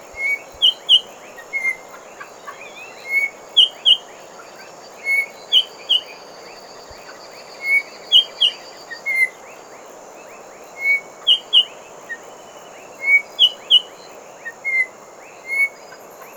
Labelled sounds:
Yellow Oriole (Icterus nigrogularis)
- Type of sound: song